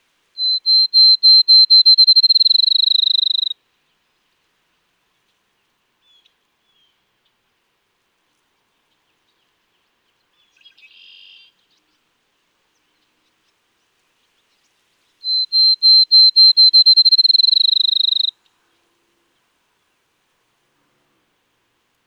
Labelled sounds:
Field Sparrow (Spizella pusilla)
- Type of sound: song